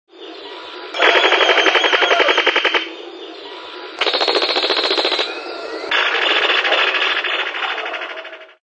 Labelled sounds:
Great-tailed Grackle (Quiscalus mexicanus)
- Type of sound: song
- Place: Mexico
- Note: machine gun